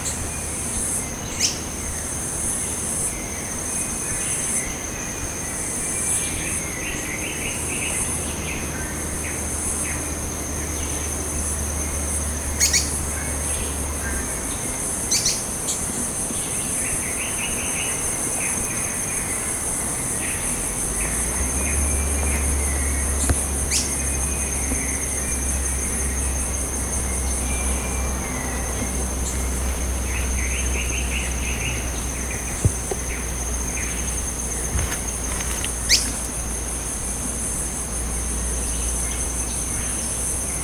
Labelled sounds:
White-throated Spadebill (Platyrinchus mystaceus)
- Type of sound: call